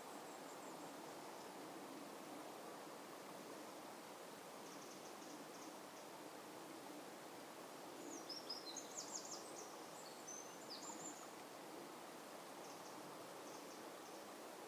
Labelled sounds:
Eurasian Wren (Troglodytes troglodytes)
- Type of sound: call, song
- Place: Bobingen / Schwettinger -in Bayern, Germany
- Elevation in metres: 516
- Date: 2018-11-10